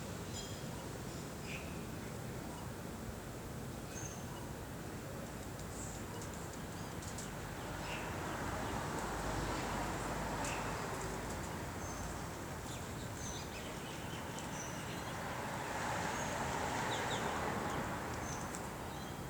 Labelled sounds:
Common Myna (Acridotheres tristis)
- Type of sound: song